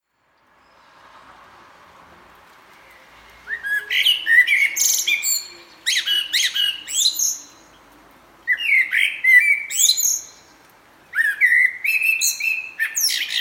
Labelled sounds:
Common Blackbird (Turdus merula)
- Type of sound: song
- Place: Avesa, Verona, Veneto, Italy
- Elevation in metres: 100
- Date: 2019-02-03 10:00